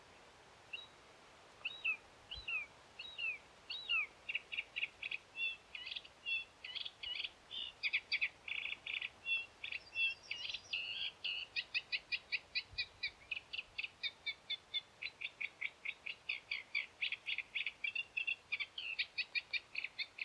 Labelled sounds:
Eurasian Reed Warbler (Acrocephalus scirpaceus)
- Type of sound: song
- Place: Strängnäs Municipality, Södermanland County, Sweden
- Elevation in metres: 10
- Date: 2022-06-01 12:50